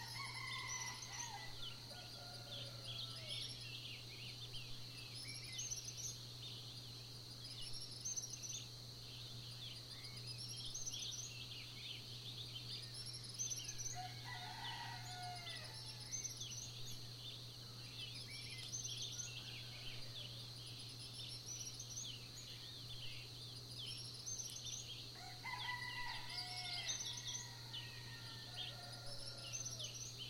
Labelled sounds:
Tropical Kingbird (Tyrannus melancholicus)
- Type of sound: dawn song